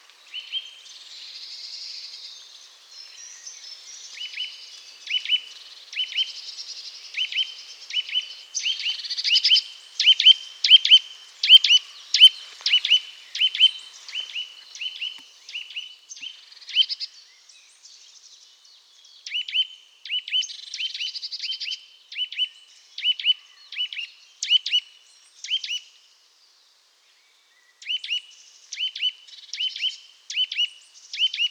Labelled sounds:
Eurasian Nuthatch (Sitta europaea)
- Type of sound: call, douit, flight call, song
- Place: Moisson, Yvelines, Île-de-France, France
- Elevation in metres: 30
- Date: 2020-03-14 07:30